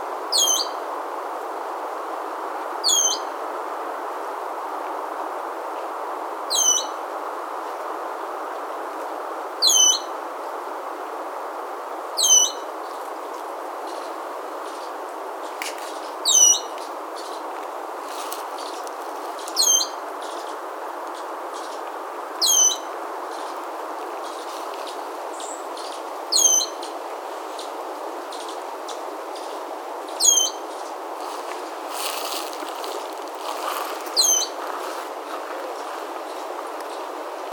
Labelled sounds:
Spot-crowned Woodcreeper (Lepidocolaptes affinis)
- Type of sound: call